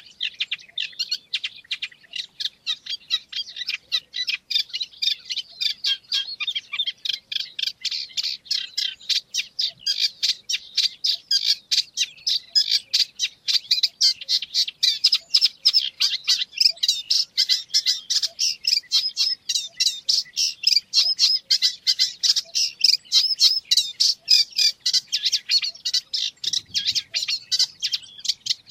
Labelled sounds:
Eurasian Reed Warbler (Acrocephalus scirpaceus)
- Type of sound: song